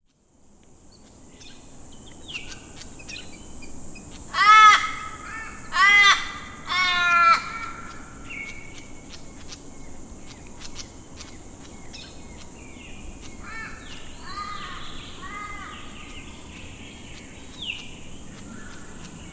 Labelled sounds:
Australian Raven (Corvus coronoides)
- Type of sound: song
- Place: Eugowra, Forbes Shire Council, New South Wales, Australia
- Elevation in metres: 320
- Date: 2012-12-28 06:00